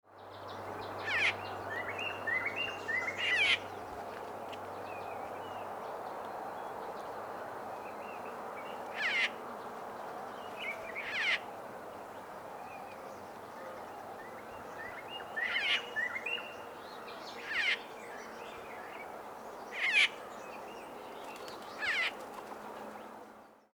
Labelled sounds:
Greater Blue-eared Starling (Lamprotornis chalybaeus)
- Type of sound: call
- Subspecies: cyaniventris
- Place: Uasin Gishu County, Kenya
- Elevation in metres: 2200
- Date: 2018-11-10 07:50